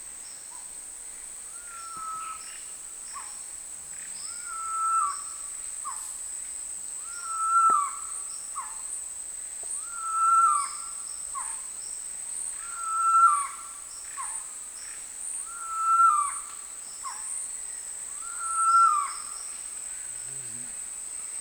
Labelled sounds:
Pavonine Quetzal (Pharomachrus pavoninus)
- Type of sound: song
- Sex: male
- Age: adult
- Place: Nueva Esperanza (near Tierra Alta), Federico Roman, Departamento de Pando, Bolivia
- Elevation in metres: 160
- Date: 2022-10-16 11:50
- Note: in tall terra firme forest close to stream